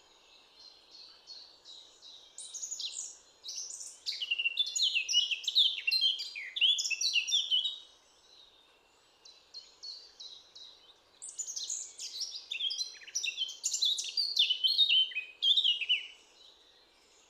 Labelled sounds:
Eurasian Blackcap (Sylvia atricapilla)